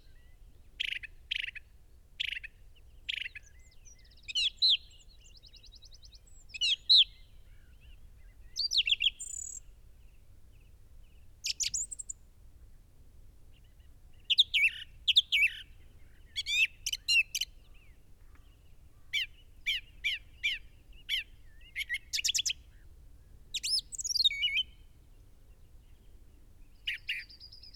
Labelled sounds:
Song Thrush (Turdus philomelos)
- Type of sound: song